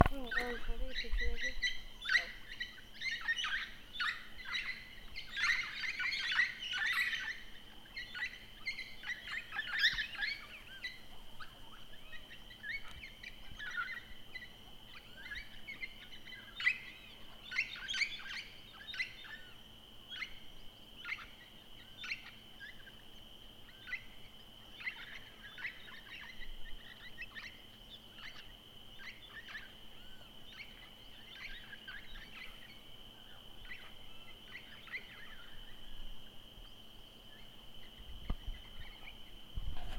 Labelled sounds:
Red-lored Amazon (Amazona autumnalis)
- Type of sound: flight call
- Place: Provincia de Guanacaste, Costa Rica
- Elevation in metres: 550
- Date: 2017-02-19 17:45
- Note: A group of parrots flying over on their way to roost